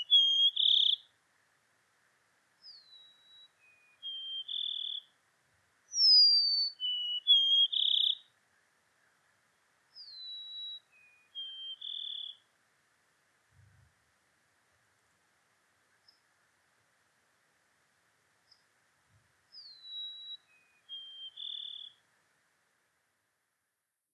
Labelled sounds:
Golden-crowned Sparrow (Zonotrichia atricapilla)
- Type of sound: song